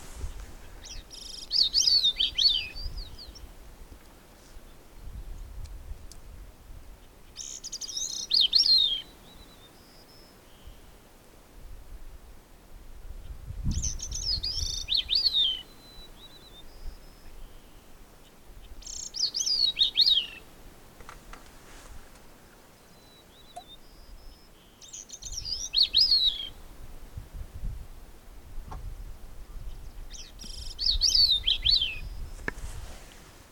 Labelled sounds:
Grey-cheeked Thrush (Catharus minimus)
- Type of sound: song
- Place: Maclaran River, Denali Highway (near Cantwell), Matanuska-Susitna, Alaska, United States
- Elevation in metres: 900
- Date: 2022-06-25 06:30